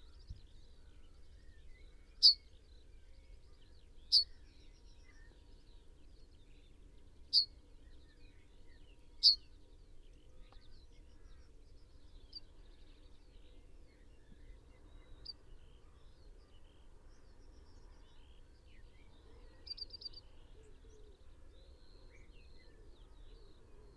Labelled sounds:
Yellowhammer (Emberiza citrinella)
- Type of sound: call